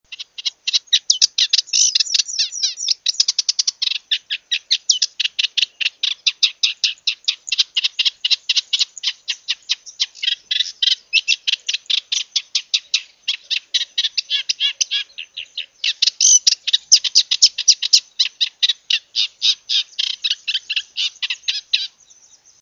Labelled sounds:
African Reed Warbler (Acrocephalus baeticatus)
- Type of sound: call
- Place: South Luangwa National Park Home, Zambia
- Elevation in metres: 510
- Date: 2006-01-18 06:00